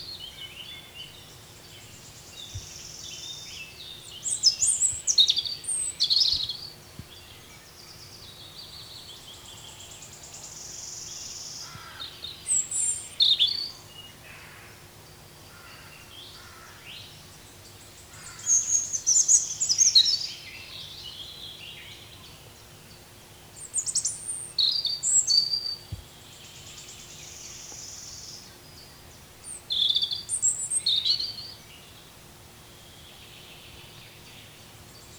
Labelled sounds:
European Robin (Erithacus rubecula)
- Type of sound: song